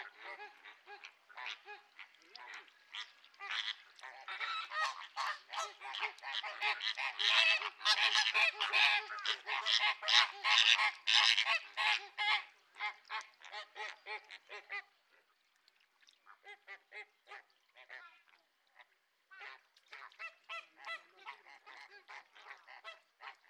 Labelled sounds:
American Flamingo (Phoenicopterus ruber)
- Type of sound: call
- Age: adult
- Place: Shanghai Zoo, Shanghai Shi, China
- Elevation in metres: 10
- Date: 2022-10-20 15:45
- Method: in net